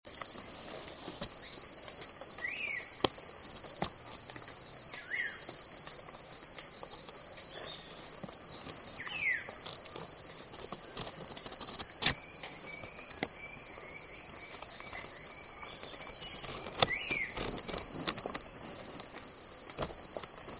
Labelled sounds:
Golden Monarch (Carterornis chrysomela)
- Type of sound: call
- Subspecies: kordensis
- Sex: male
- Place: Biak Island, Papua, Indonesia
- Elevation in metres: 50
- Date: 2015-06-04 09:00
- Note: A very distinctive taxon, female plumage quite unlike the male and the call was very different; this one here resembles Black-faced Monarch